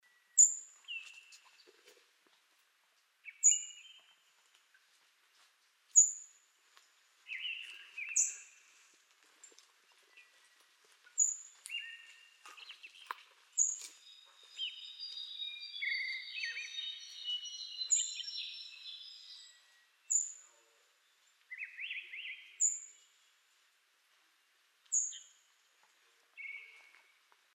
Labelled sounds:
Yellowish Flycatcher (Empidonax flavescens)
- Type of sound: call
- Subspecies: salvini
- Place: Canada Honda, near El Triunfo, Chiapas, Mexico
- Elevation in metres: 1800
- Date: 2015-03-26 11:33
- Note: not seen; sounds like Yellowish Flycatcher, looks like note shape of female position note (sensu Johnson)